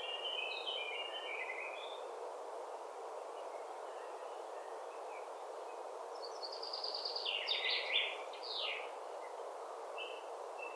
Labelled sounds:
Common Chaffinch (Fringilla coelebs)
- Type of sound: song